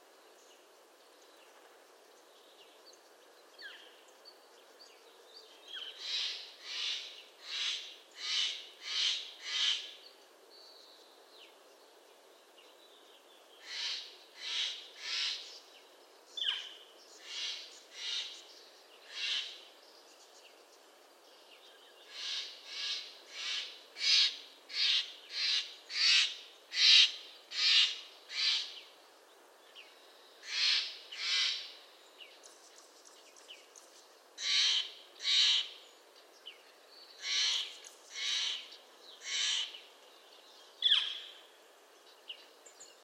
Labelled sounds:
Steller's Jay (Cyanocitta stelleri)
- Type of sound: call